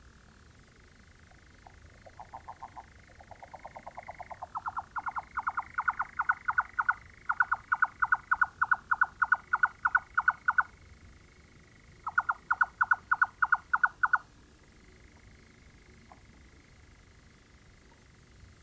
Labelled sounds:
Red-necked Nightjar (Caprimulgus ruficollis)
- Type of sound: nocturnal flight call
- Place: L'Urgell (near Bellpuig), Lérida, Cataluña, Spain
- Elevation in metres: 300
- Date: 2020-05-21 2:00
- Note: Recorded with an Audiomoth left on site for one week. The aim was to record some vocalisations I had not heard before in the species and this was a success. The leading notes heard here were new to me and were sometimes used when birds were apparently excited and putting in a greater effort into the song, so presumably when a female was nearby. Sometimes these notes were given for prolonged periods of several minutes with no follow up of the usual song